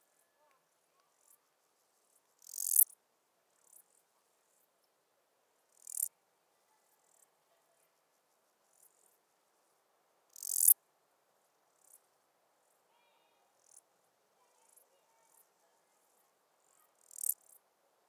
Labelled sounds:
Stal's Saddle Bush-cricket (Lluciapomaresius stalii)
- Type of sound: calling song